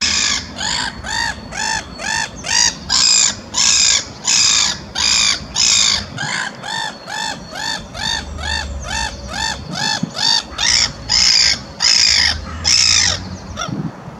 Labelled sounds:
Black-headed Gull (Chroicocephalus ridibundus)
- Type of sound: alarm call, call, cry
- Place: Bremen, Bremen, Germany
- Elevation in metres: 10
- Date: 2016-02-08 12:32